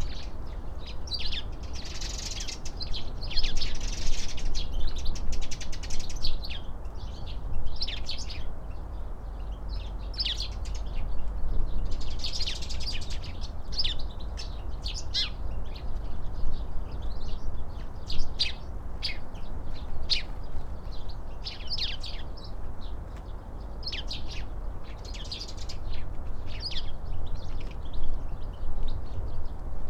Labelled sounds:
Eurasian Tree Sparrow (Passer montanus)